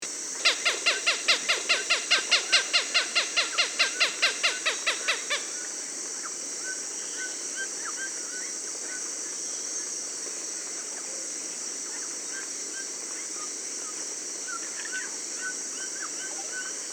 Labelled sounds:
Bicolored Hawk (Accipiter bicolor)
- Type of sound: call
- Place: Cristalino Jungle Lodge, MT, Brazil
- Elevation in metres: 250
- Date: 2009-10-18 17:00
- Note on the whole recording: calls given from a bird perched in an exposed dead tree